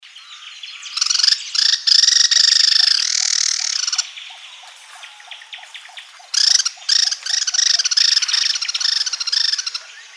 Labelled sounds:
Thamnornis (Thamnornis chloropetoides)
- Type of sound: call
- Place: Ifaty, Moosa park, Madagascar
- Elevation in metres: 10
- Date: 2012-11-08